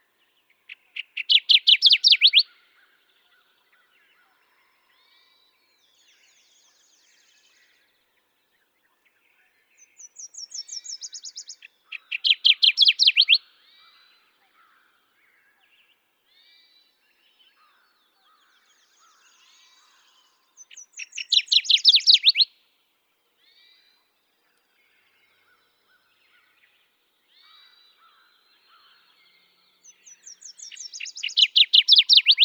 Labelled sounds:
Kirtland's Warbler (Setophaga kirtlandii)
- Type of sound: song